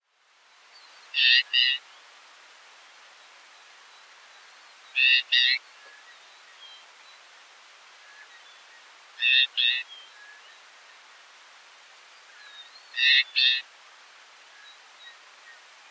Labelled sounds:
Rufous-naped Lark (Mirafra africana)
- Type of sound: call
- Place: Southwell, near Port Alfred, Eastern Cape, South Africa
- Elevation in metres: 260
- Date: 2021-09-18 07:05